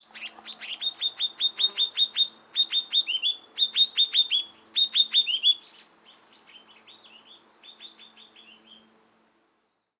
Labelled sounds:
Mascarene Paradise Flycatcher (Terpsiphone bourbonnensis)
- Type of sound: song
- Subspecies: bourbonnensis
- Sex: female
- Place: Bébour, Saint-Benoît, France
- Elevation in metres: 1400
- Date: 2017-10-09 10:30
- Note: Same bird as XC471899 and XC472146. High-pass filtered (750Hz, 6dB)